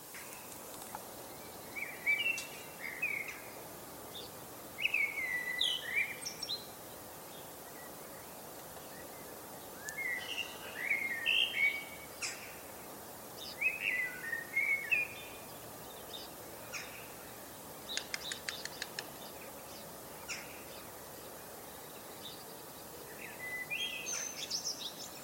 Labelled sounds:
Common Blackbird (Turdus merula)
- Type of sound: song
- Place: Brederolaan, Eindhoven, Noord-Brabant, Netherlands
- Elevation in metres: 20
- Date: 2019-04-21 06:28